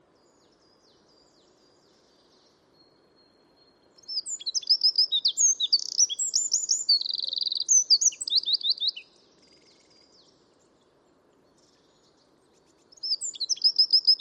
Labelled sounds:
Eurasian Wren (Troglodytes troglodytes)
- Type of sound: song
- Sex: male
- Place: Gdansk, Poland